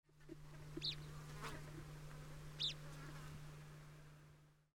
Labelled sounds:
Richard's Pipit (Anthus richardi)
- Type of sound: flight call
- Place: Linosa, Italy
- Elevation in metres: 40
- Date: 2015-10-19 10:30